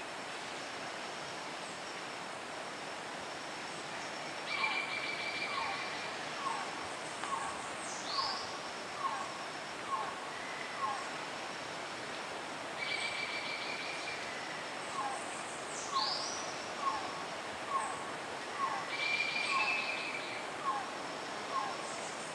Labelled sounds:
Pearly-breasted Cuckoo (Coccyzus euleri)